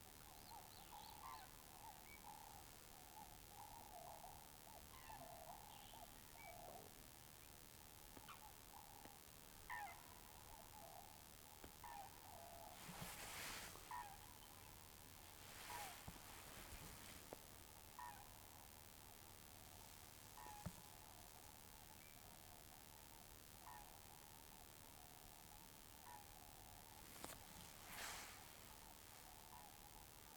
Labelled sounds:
Wattled Crane (Grus carunculata)
- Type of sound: call
- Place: Kalabo, Western Province, Zambia
- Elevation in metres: 1000
- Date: 2022-05-19 06:30
- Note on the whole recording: Ring-necked Doves dominate the recording. The crane was calling from the grassland on the edge of woodland where the recording was made